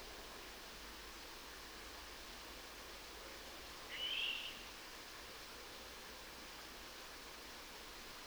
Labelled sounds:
Water Rail (Rallus aquaticus)
- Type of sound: nocturnal flight call
- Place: Copper Lane, Meath, County Meath, Ireland
- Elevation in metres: 90
- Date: 2024-03-28 22:30